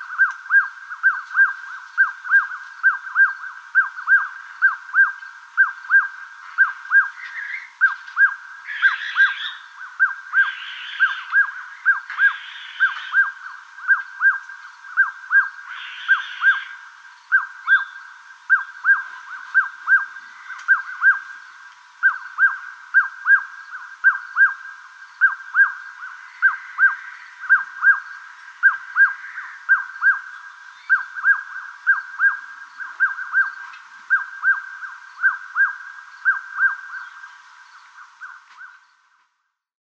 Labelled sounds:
Freckled Nightjar (Caprimulgus tristigma)
- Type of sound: song